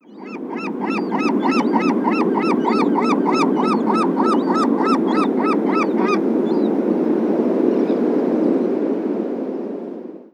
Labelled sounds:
Western Gull (Larus occidentalis)
- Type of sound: call
- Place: Morro Bay, Morro Strand State Beach, San Luis Obispo County, California, United States
- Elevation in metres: 0
- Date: 2018-09-08 9:30